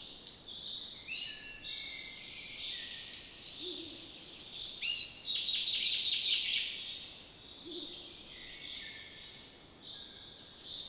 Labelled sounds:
Collared Flycatcher (Ficedula albicollis)